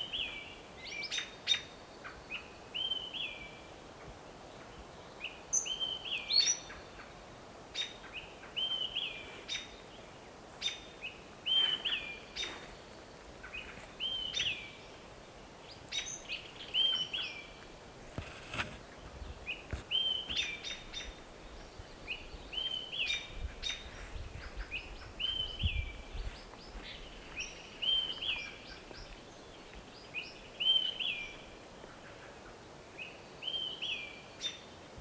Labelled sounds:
Olive-sided Flycatcher (Contopus cooperi)
- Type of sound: song